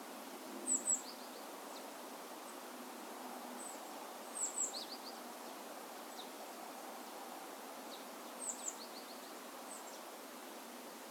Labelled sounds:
Marsh Tit (Poecile palustris)